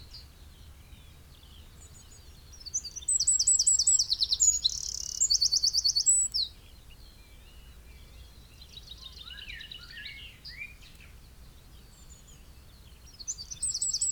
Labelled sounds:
Eurasian Wren (Troglodytes troglodytes)
- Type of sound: song
- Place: Ryedale District (near West Lutton), North Yorkshire, England, United Kingdom
- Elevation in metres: 100
- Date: 2017-06-13 05:41
- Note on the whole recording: Wren song ... not filtered ... open lavalier mics clipped to a sandwich box ... background noise ... time edited from longer recording